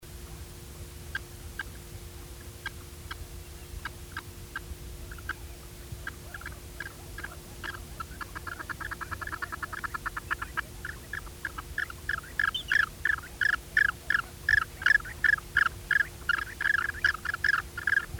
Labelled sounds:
Andean Goose (Chloephaga melanoptera)
- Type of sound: birds
- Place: Argentina Laguna Runtuyoc, Jujuy 3500 flight calls, Argentina
- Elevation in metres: 3
- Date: 2009-03-22 12:10